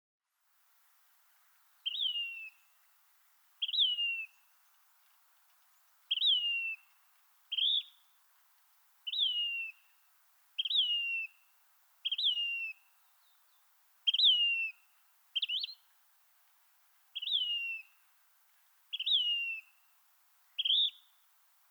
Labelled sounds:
Say's Phoebe (Sayornis saya)
- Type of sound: song
- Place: Borrego Sink, Borrego Springs, San Diego County, California, United States
- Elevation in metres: 140
- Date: 2013-03-22 11:22